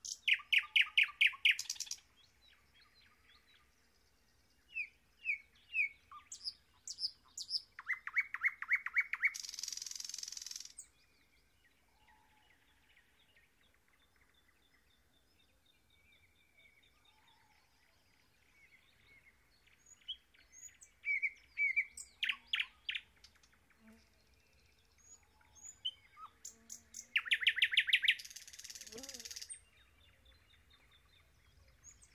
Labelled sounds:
Thrush Nightingale (Luscinia luscinia)
- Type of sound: song